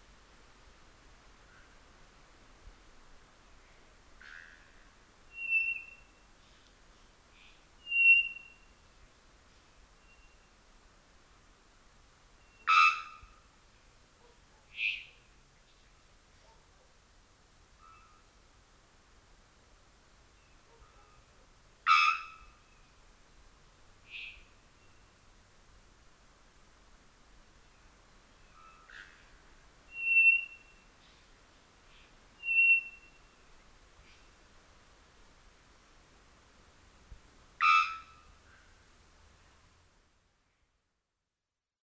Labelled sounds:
Three-wattled Bellbird (Procnias tricarunculatus)
- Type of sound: song